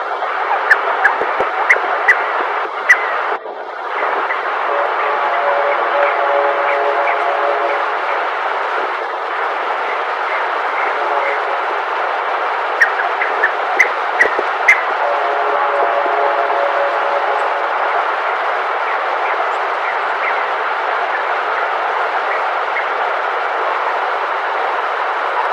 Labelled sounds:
Scaled Quail (Callipepla squamata)
- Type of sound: call
- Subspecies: hargravei
- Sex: male
- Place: Hidden Cove Petroglyph Park, Holbrook, Navajo County, Arizona, United States
- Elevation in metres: 1500
- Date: 2015-09-26 11:30
- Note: Amplification, low and high pass filters used in Audacity. Selective deletions to remove hard clacking sounds/background noise. Covey of about 20 quail. Same individuals as XC282868 and XC282871